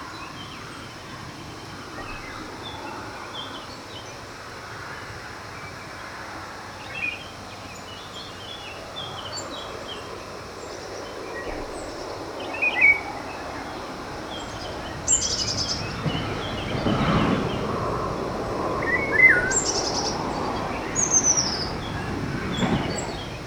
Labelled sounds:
Eurasian Blue Tit (Cyanistes caeruleus)
- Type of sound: call